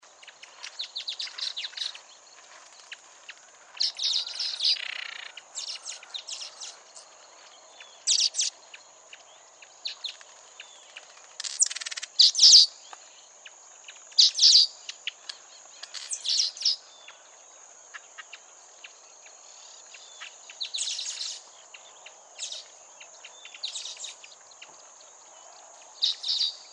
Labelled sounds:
Southern Masked Weaver (Ploceus velatus)
- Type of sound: call
- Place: Nylsvley Nature Reserve, Limpopo, South Africa
- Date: 2013-02-03 07:00